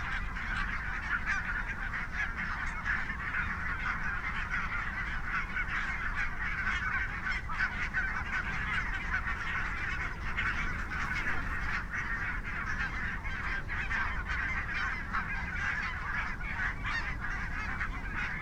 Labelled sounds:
Barnacle Goose (Branta leucopsis)